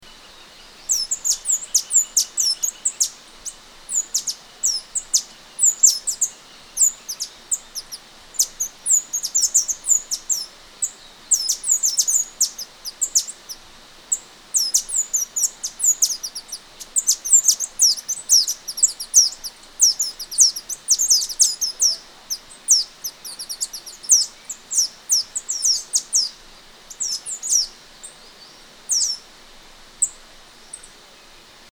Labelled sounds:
Gilt-edged Tanager (Tangara cyanoventris)
- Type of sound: canto
- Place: Trilha do Portal do Céu, Patrimonio da Penha-ES, Espírito Santo, Brazil
- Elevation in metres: 850
- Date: 2016-09-22 09:10
- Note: remarks:Aproximadamente 6 indivíduos adultos; habitat:Mata Atlântica; recorder:Sony PCM-M10; microphone:Sennheiser ME-066; volume setting:6.; weather:Ensolarado